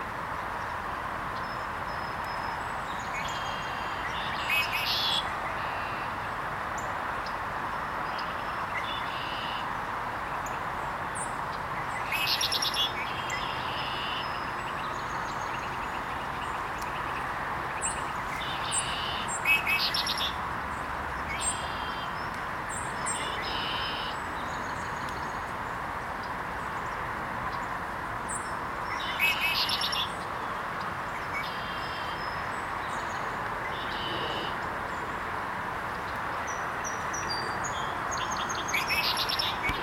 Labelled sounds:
Red-winged Blackbird (Agelaius phoeniceus)
- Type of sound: song